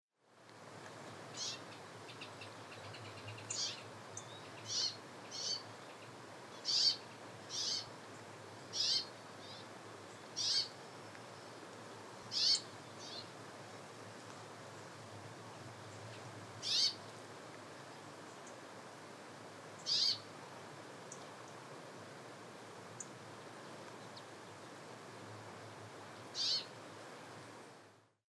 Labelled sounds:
Brambling (Fringilla montifringilla)
- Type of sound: call
- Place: Björn, Uppland, Sweden
- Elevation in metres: 0
- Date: 2011-09-26 08:30
- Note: 'keep' call